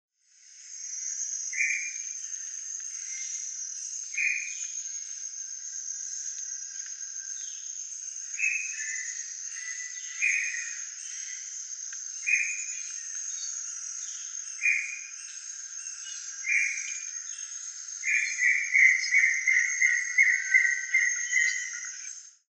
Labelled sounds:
Black-faced Antthrush (Formicarius analis)
- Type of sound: call
- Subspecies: panamensis
- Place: Plantation trail, Panama
- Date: 2015-02-21 5:30